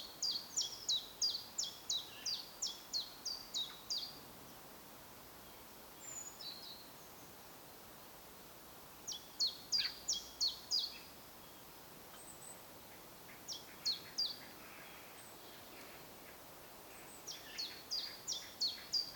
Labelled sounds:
Common Chiffchaff (Phylloscopus collybita)